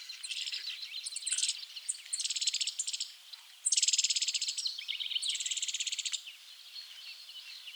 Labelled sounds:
Cirl Bunting (Emberiza cirlus)
- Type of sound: alarm call, call, conflict call, flight call
- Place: Forêt Domaniale des Trois Pignons (near Arbonne-la-Forêt), Seine-et-Marne, Île-de-France, France
- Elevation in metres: 70
- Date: 2019-02-23 08:00